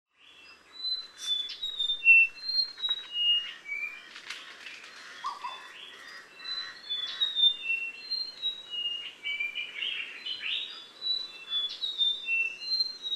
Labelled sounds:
Brown-throated Wattle-eye (Platysteira cyanea)
- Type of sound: song
- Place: Abuko Nature Reserve, Gambia
- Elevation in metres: 10
- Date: 2018-06-19 11:45